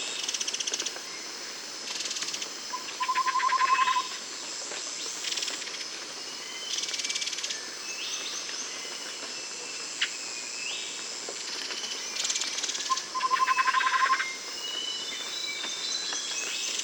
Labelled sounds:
Grey-hooded Babbler (Cyanoderma bicolor)